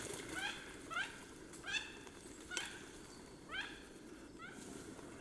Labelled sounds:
Mandarin Duck (Aix galericulata)
- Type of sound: flight call
- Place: Raizeux, Yvelines, Île-de-France, France
- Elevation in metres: 130
- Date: 2021-02-14 08:00